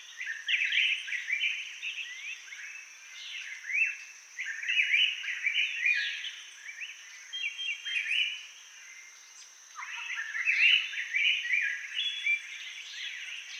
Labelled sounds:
Yellow Grosbeak (Pheucticus chrysopeplus)
- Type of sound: song